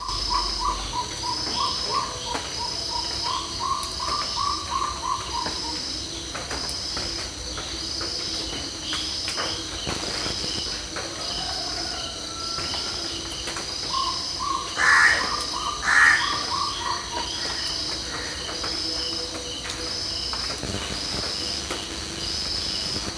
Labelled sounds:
Jungle Owlet (Glaucidium radiatum)
- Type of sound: call
- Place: Mallapuzhassery, Pathanamthitta, Kerala, India
- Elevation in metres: 10
- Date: 2019-10-13 06:00
- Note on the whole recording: A lone bird calling. Recorded and processed using Yu Yureka 2/RecForge II/ocenaudio